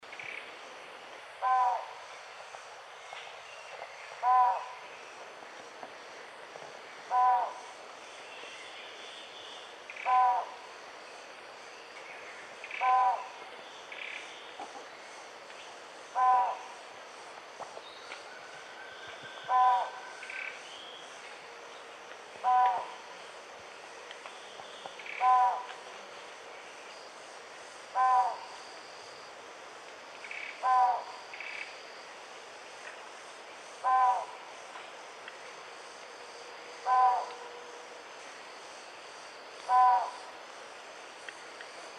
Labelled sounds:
Broad-billed Motmot (Electron platyrhynchum)
- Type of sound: call, song
- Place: Parque Estadual Chandless, Santa Rosa do Purus, Acre, Brazil
- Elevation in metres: 250
- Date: 2008-08-06 13:30
- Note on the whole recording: DCB 628-8, calls at 6:00